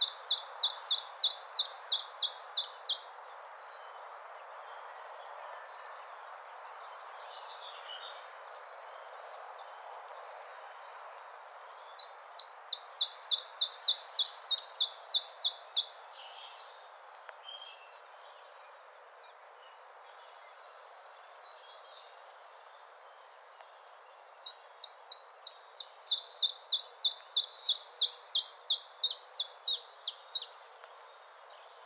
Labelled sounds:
Common Chiffchaff (Phylloscopus collybita)
- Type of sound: song